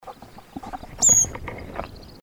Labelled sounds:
Red-throated Pipit (Anthus cervinus)
- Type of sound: flight call
- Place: Cabo Peñas (near Viodo), Asturias, Principado de Asturias, Spain
- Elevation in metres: 100
- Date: 2019-04-28 11:30